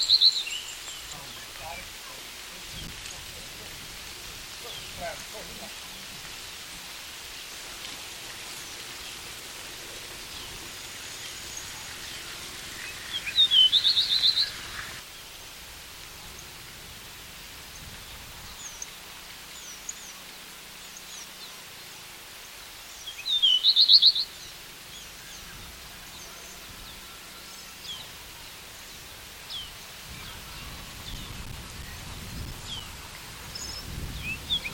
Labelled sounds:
Pied Bush Chat (Saxicola caprata)
- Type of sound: song